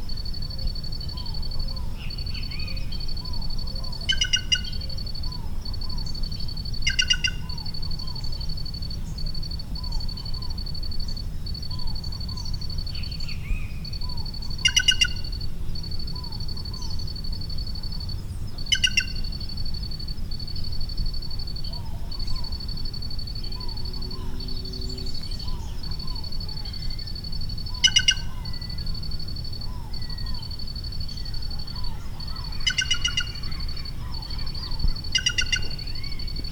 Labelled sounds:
White-naped Jay (Cyanocorax cyanopogon)
- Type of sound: call